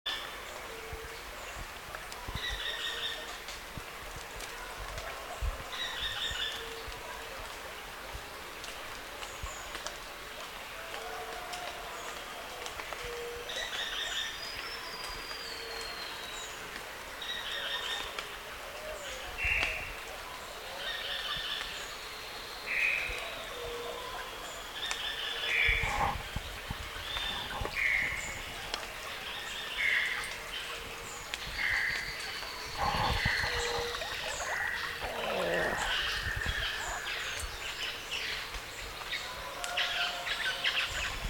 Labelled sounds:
Tataupa Tinamou (Crypturellus tataupa)
- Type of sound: song
- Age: adult
- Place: Foz do Iguaçu, Foz do Iguaçu, Paraná, Brazil
- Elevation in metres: 200
- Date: 2021-05-08 07:26